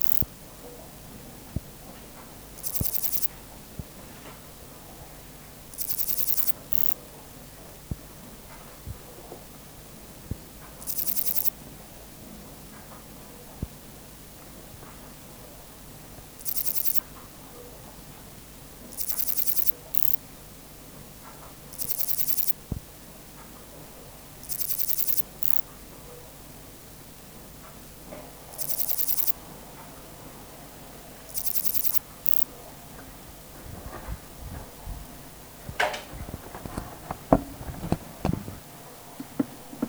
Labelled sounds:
Platycleis falx
- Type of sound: calling song